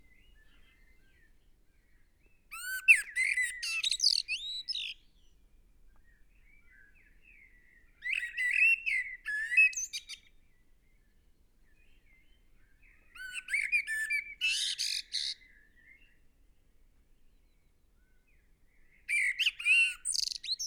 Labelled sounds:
Common Blackbird (Turdus merula)
- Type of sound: song
- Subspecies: merula
- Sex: male
- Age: adult
- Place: Ryedale District (near Helperthorpe), North Yorkshire, England, United Kingdom
- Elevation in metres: 80
- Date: 2020-04-09 06:20